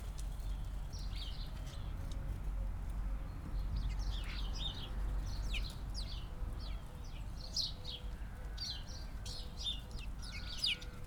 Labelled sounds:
Common Starling (Sturnus vulgaris)
- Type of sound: call